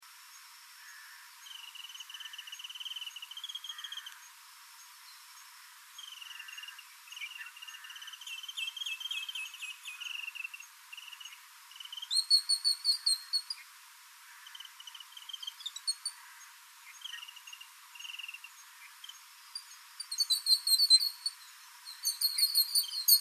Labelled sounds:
Yellow-billed Babbler (Argya affinis)
- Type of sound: alarm call, call
- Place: Kalapet, Villupuram, Tamil Nadu, India
- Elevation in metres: 30
- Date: 2014-09-05 17:30
- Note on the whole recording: Was the recording modified significantly? No. Habitat: Degraded Scrub Forest